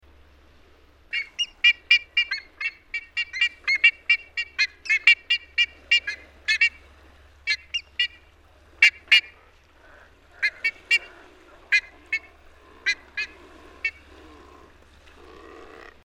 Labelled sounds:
Black-faced Ibis (Theristicus melanopis)
- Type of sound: call
- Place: Punta Delgada, XII Region, Chile
- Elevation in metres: 0
- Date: 2011-10-26 11:00